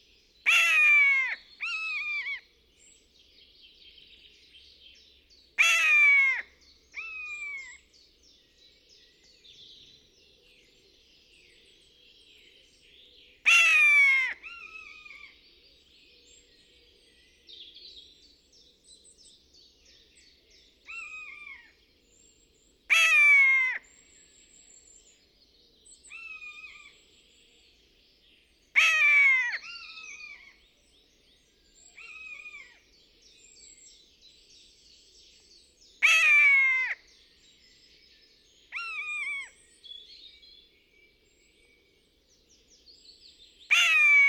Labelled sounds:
Common Buzzard (Buteo buteo)
- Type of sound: alarm call